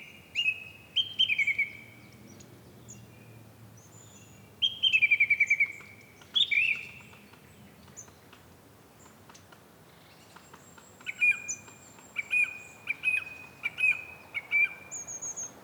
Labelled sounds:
Song Thrush (Turdus philomelos)
- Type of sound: song